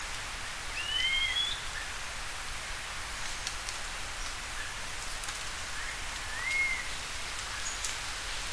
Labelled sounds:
Grey-capped Tyrannulet (Phyllomyias griseocapilla)
- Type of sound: call
- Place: Serra da Graciosa, Paraná, Brazil
- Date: 2004-08-08 08:00
- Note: ID certainty 70%. (Archiv. tape 333 side A track 15 seq. C)